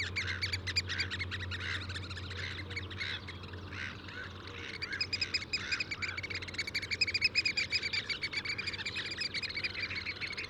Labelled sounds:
Eurasian Oystercatcher (Haematopus ostralegus)